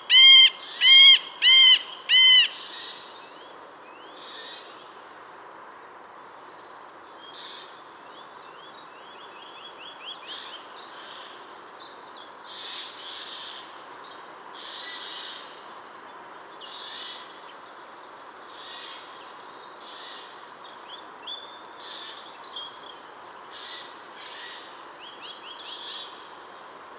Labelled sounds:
Middle Spotted Woodpecker (Dendrocoptes medius)
- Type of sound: song